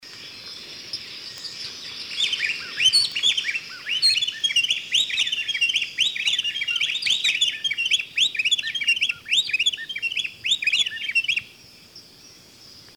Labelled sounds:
Grey-breasted Wood Wren (Henicorhina leucophrys)
- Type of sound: song
- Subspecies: hilaris
- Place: El Oro: Reserva Buenaventura 9 km WNW Piñas, Ecuador
- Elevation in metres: 900
- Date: 1991-01-31